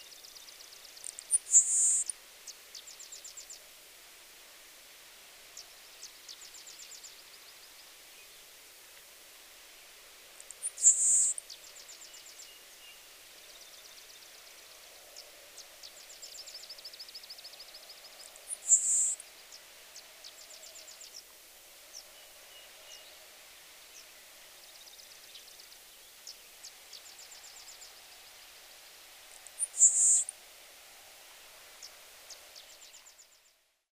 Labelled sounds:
LeConte's Sparrow (Ammospiza leconteii)
- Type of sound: song